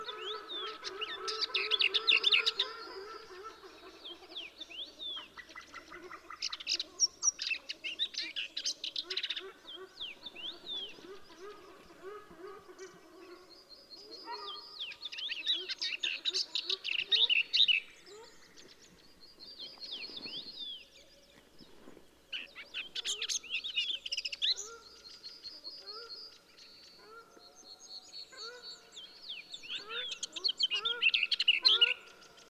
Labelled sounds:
Lesser Whitethroat (Curruca curruca)
- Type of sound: song
- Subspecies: blythi
- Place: Terkiin Tsagaan Nuur, Mongolia
- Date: 2013-06-05 07:30